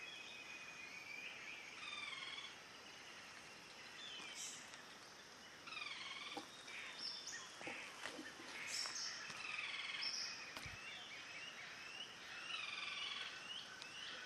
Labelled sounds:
Chestnut-crowned Foliage-gleaner (Automolus rufipileatus)
- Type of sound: song
- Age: adult
- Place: Tapete verde - Parauapebas, Pará, Brazil
- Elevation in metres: 170
- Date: 2023-09-12 6:14
- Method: in the hand